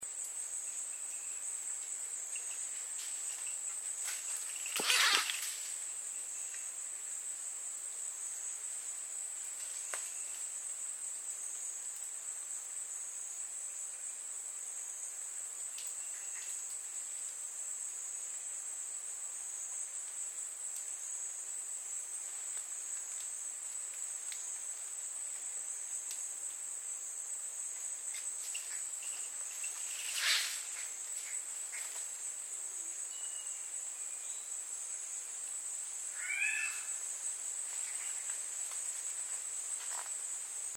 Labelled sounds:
Guianan Cock-of-the-rock (Rupicola rupicola)
- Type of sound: call
- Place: Presidente Figueiredo, Presidente Figueiredo, Amazonas, Brazil
- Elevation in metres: 110
- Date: 2015-09-07 16:00
- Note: Natural vocalizations from a lek (same as in XC286568) of >10 individuals perched 0-4m up in a patch of dense vine-like growth in short-stature campinarana forest. In this cut are a few louder sounds given in chases as well as clicks (mechanical?) and quiet vocalizations as the birds turned around on perches or switched perches. I tried to edit out most shutter-sounds of cameras, but some overlapped the vocalizations